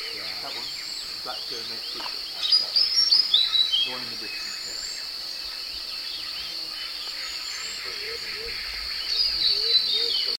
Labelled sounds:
Arafura Fantail (Rhipidura dryas)
- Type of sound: song